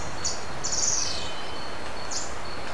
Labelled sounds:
Marble-faced Bristle Tyrant (Pogonotriccus ophthalmicus)
- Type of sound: call
- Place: Parque Regional Barbas-Bremen, Filandia, Quindio. Sector Bremen-La Popa, Colombia
- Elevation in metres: 1800
- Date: 2007-11-04 08:00
- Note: OHM001B 1651. Bosque montano bajo. A 30m del mic. Vocalización natural. 50% de confidencia